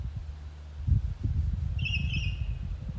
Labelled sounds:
Grey Currawong (Strepera versicolor)
- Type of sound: call
- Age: adult
- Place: The Brisbane Ranges National Park (near Steiglitz), Golden Plains Shire, Victoria, Australia
- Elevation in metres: 300
- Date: 2023-09-09 15:00
- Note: A bird calling briefly from forest along Nelson's Track